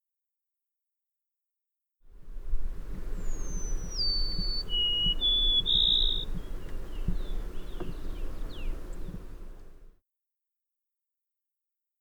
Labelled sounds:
Golden-crowned Sparrow (Zonotrichia atricapilla)
- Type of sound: song
- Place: Morfee Mountain, near Mackenzie, British Columbia, Canada
- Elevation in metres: 1500
- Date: 2017-06-18 12:00